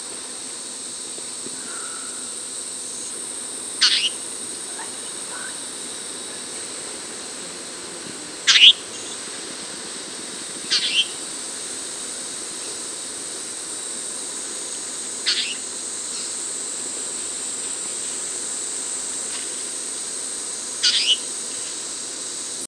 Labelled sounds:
Pied Monarch (Arses kaupi)
- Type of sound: call